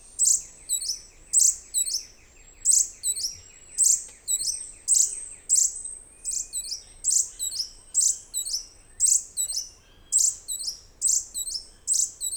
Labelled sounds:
Great-billed Hermit (Phaethornis malaris)
- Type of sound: song